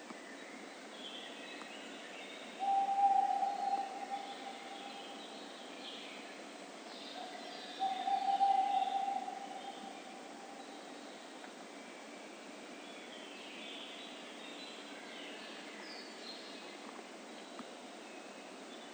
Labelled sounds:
Tawny Owl (Strix aluco)
- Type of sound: song